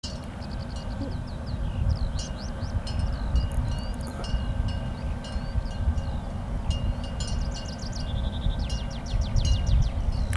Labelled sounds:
Eurasian Skylark (Alauda arvensis)
- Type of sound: song
- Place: Pretoro, Provincia di Chieti, Abruzzo, Italy
- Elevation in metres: 1600
- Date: 2017-06-25 13:00
- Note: in the mountain meads